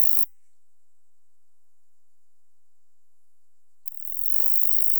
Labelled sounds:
Greek Predatory Bush-cricket (Saga hellenica)
- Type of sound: calling song
- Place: Epirus, S of Aggelon Katafigi, 2-3 km NW Aspraggeli 14.VII.2023 loc 2, Greece
- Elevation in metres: 950
- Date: 2023-07-21 18:33